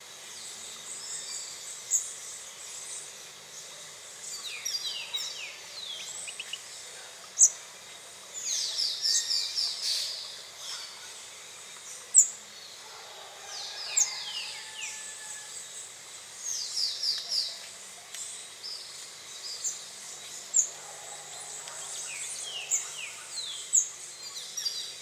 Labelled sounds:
Scaly-breasted Thrasher (Allenia fusca)
- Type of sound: call
- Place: Balata, Gros Islet, St Lucia
- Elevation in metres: 40
- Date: 2005-07-13 06:30
- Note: quiet 'tssik' call